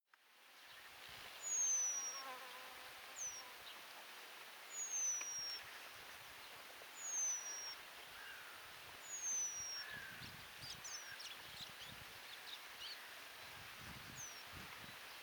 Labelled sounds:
Eurasian Penduline Tit (Remiz pendulinus)
- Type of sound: call
- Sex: male
- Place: Tiszabő, Törökszentmiklós District, Jász-Nagykun-Szolnok, Hungary
- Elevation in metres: 90
- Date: 2021-07-09 5:28